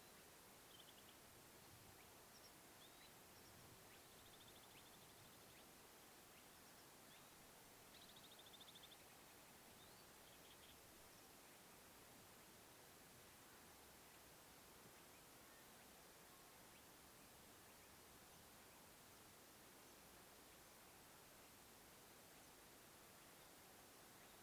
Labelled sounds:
Spotted Crake (Porzana porzana)
- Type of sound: song